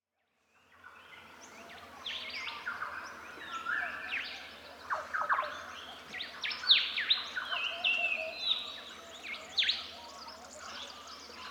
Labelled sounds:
Rufous Whistler (Pachycephala rufiventris)
- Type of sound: song
- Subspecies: pallida
- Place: Twelve Mile Lagoon, Lakefield National Park, Queensland, Australia
- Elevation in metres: 50
- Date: 2018-09-04 08:00